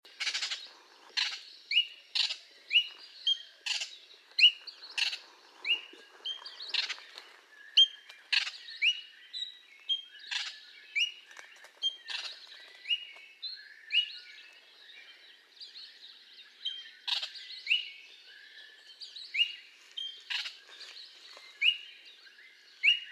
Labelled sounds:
Streak-backed Oriole (Icterus pustulatus)
- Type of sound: dawn song
- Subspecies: microstictus
- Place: Minas Nuevas, Álamos, Sonora, Mexico
- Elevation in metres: 400
- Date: 2019-07-22 05:04